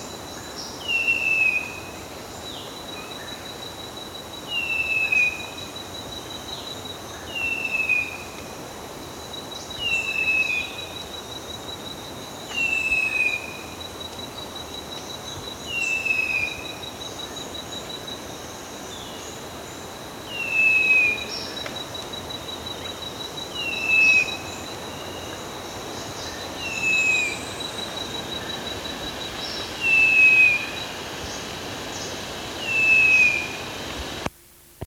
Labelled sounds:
Tawny-crowned Greenlet (Tunchiornis ochraceiceps)
- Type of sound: song